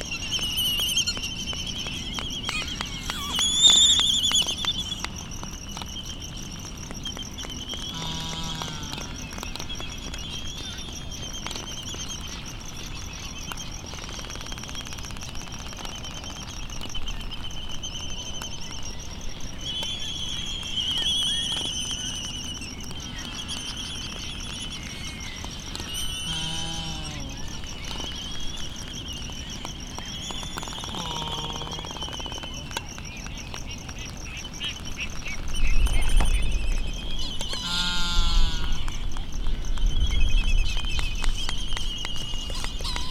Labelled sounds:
Laysan Albatross (Phoebastria immutabilis)